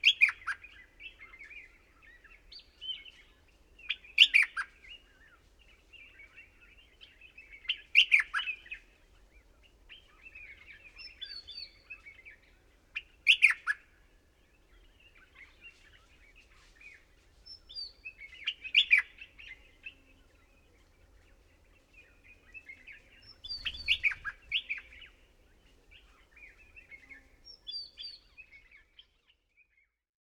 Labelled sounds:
Dark-capped Bulbul (Pycnonotus tricolor)
- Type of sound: song